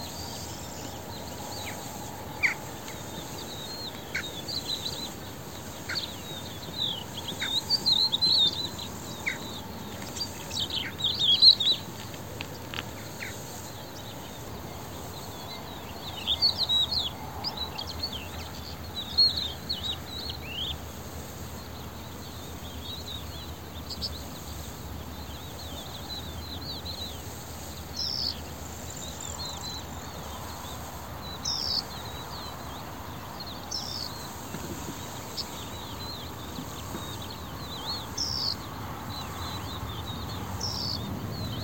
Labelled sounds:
Crested Lark (Galerida cristata)
- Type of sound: flight call, song
- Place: Cuenca Alta del Manzanares (near Colmenar Viejo), Madrid, Comunidad de Madrid, Spain
- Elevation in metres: 1100
- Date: 2020-05-28 8:02